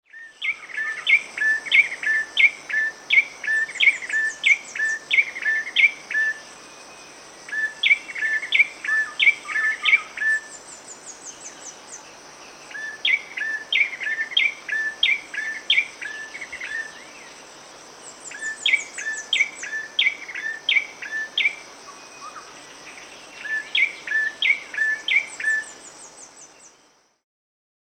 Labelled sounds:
Rufous-tailed Tailorbird (Orthotomus sericeus)
- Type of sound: song
- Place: Danum Valley, Sabah, Borneo, Malaysia
- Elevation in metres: 240